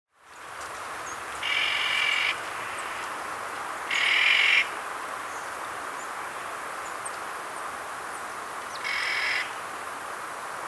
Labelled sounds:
Clark's Nutcracker (Nucifraga columbiana)
- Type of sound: call
- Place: Grand Teton National Park, Lupine Meadows Trail, Teton County, Wyoming, United States
- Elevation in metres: 2100
- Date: 2015-06-01 13:30
- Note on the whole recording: not seen calling, a number of them were present